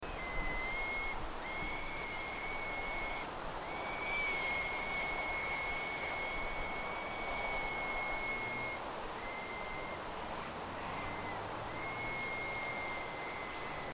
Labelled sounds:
Sulphur-crested Cockatoo (Cacatua galerita)
- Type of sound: begging call
- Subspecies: galerita
- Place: Sale, Victoria, Australia
- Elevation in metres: 10
- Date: 2016-06-07 17:00
- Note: A young bird making a begging call to an adult pair high in a tree